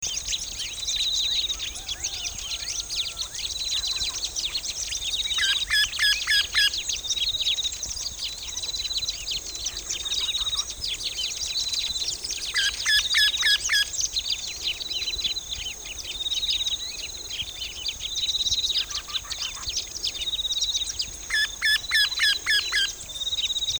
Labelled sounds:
Red-throated Wryneck (Jynx ruficollis)
- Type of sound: song
- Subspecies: ruficollis
- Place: Kanyashande, Kanungu District, Uganda
- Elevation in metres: 1450
- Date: 2012-03-12